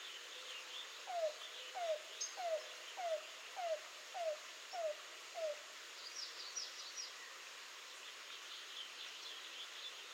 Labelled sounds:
Yellow-billed Cuckoo (Coccyzus americanus)
- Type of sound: song